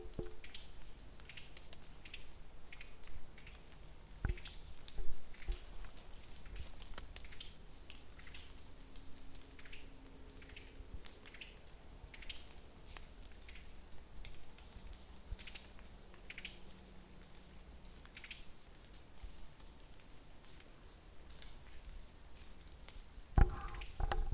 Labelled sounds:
Grey-breasted Wood Wren (Henicorhina leucophrys)
- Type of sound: call
- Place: Angostura, Antioquia, Colombia
- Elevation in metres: 2700
- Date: 2016-04-14 07:00
- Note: A single individual near ground inside forest. Recording distance was 5 meters